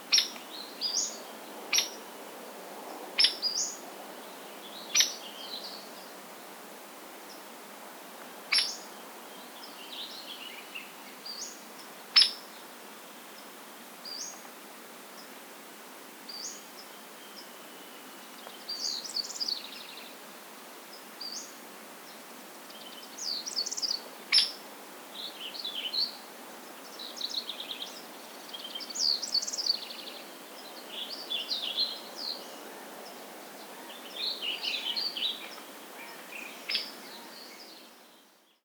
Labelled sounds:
Hairy Woodpecker (Leuconotopicus villosus)
- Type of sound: call